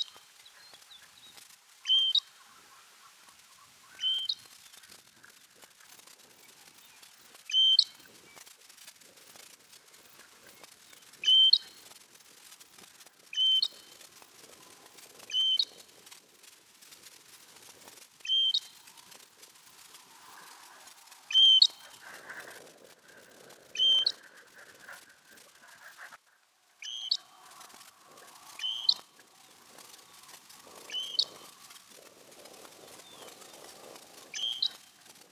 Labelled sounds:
Great Grey Shrike (Lanius excubitor)
- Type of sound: call